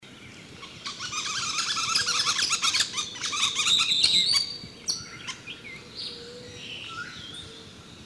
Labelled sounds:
Streaked Flycatcher (Myiodynastes maculatus)
- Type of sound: chase calls
- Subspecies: chapmani
- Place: Loja: Tambo Negro 10 km E Macará, Ecuador
- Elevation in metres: 650
- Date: 1991-02-04 08:20